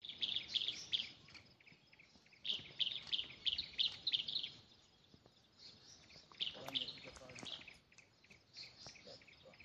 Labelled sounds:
Brown-headed Apalis (Apalis alticola)
- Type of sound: song
- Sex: female, male
- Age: adult
- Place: Endoro cave trail, Karatu, NCA, Tanzania
- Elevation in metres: 1600
- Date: 2022-12-13 8:08